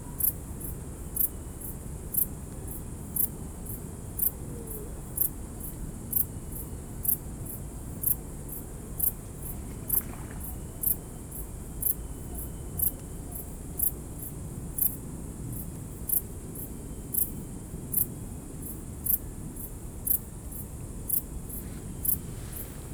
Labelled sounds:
Dark Bush-cricket (Pholidoptera griseoaptera)
- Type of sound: calling song